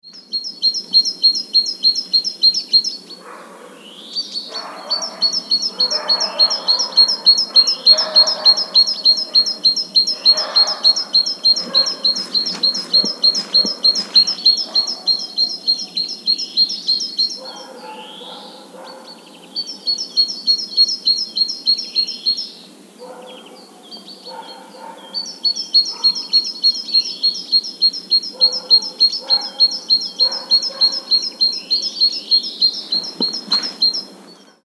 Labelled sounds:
Great Tit (Parus major)
- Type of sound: song
- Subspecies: major
- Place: Melkefoss, Sør-Varanger, Finnmark, Norway
- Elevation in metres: 30
- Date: 2016-04-05 17:54